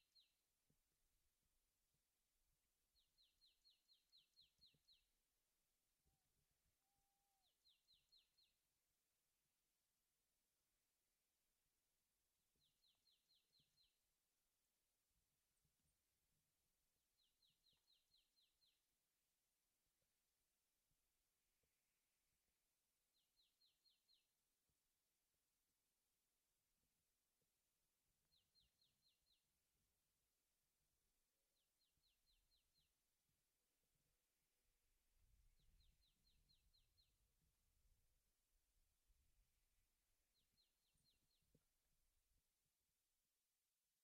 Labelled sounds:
Marsh Tit (Poecile palustris)
- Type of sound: song